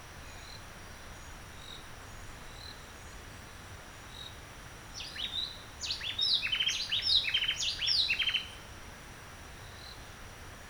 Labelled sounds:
Bay Wren (Cantorchilus nigricapillus)